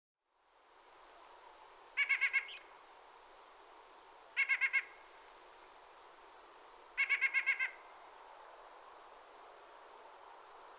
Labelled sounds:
White-breasted Nuthatch (Sitta carolinensis)
- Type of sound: call
- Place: Lower Moreland (near Bryn Athyn), Montgomery County, Pennsylvania, United States
- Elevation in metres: 50
- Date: 2015-01-17 07:30